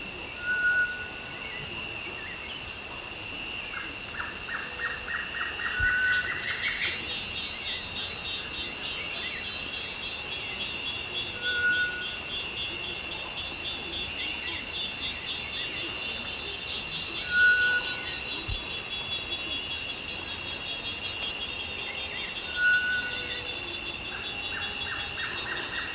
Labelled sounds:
Cinereous Tinamou (Crypturellus cinereus)
- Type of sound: Song